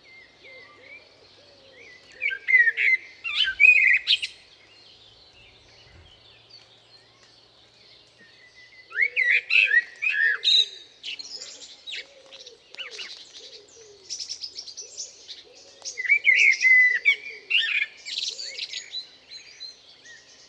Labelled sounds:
Common Blackbird (Turdus merula)
- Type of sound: song